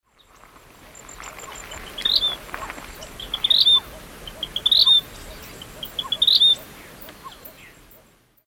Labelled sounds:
Vermilion Flycatcher (Pyrocephalus obscurus)
- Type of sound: dawn song
- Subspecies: piurae
- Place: Loja: SW of Zapotillo, Ecuador
- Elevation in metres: 150